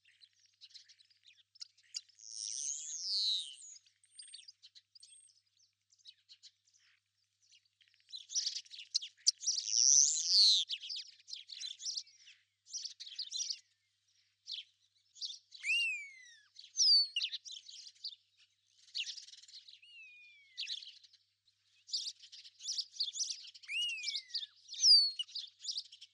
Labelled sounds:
Spotless Starling (Sturnus unicolor)